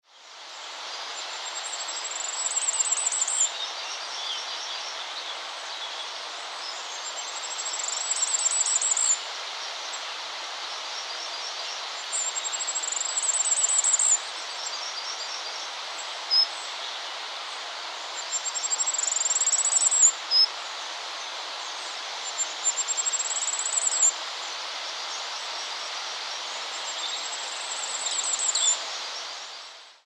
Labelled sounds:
Common Firecrest (Regulus ignicapilla)
- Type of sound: song
- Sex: male
- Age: adult
- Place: Pedralba, Portor, A Baña, A Coruña, Galicia, Spain
- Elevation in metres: 260
- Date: 2022-03-02 10:00
- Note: River flowing in background